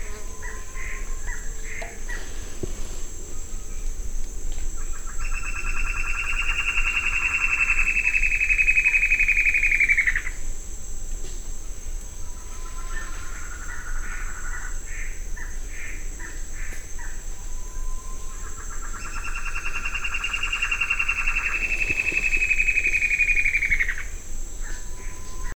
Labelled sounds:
White-browed Antbird (Myrmoborus leucophrys)
- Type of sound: song